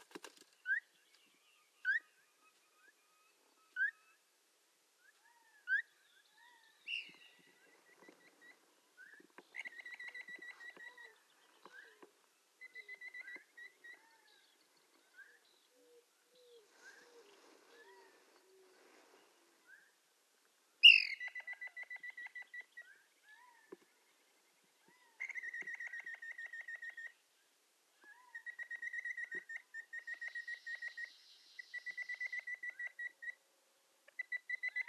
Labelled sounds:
Ash-throated Flycatcher (Myiarchus cinerascens)